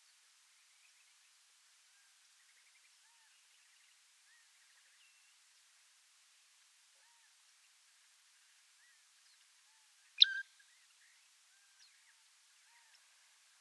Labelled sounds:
Loggerhead Shrike (Lanius ludovicianus)
- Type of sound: song